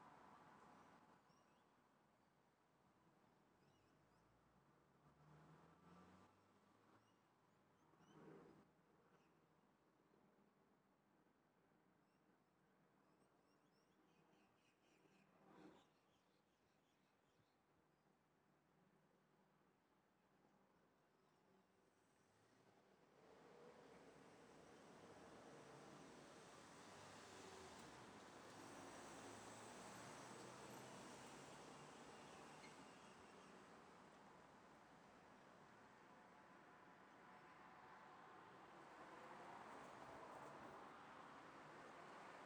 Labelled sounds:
Common Myna (Acridotheres tristis)
- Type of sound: song